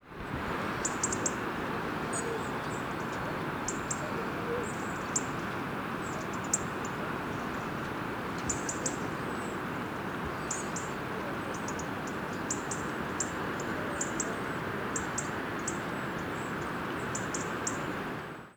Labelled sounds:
European Robin (Erithacus rubecula)
- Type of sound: call
- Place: Vila Nova de Cacela (near Tavira), Vila Real de Santo António, Faro, Portugal
- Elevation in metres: 0
- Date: 2019-10-27 07:23